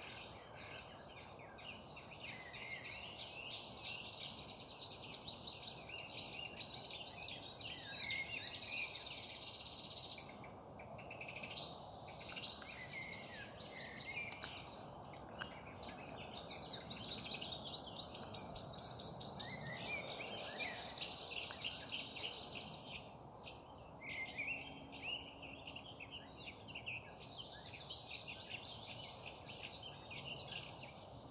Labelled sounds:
Marsh Warbler (Acrocephalus palustris)
- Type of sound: song